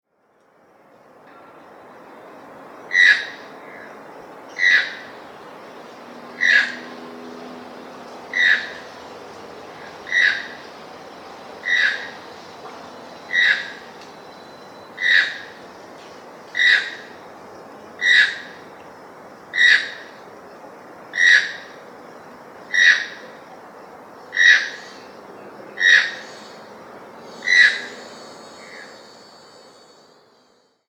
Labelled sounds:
Channel-billed Toucan (Ramphastos vitellinus)
- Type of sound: call
- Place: Florianópolis, Santa Catarina, Brazil
- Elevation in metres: 0
- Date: 2012-01-20 09:56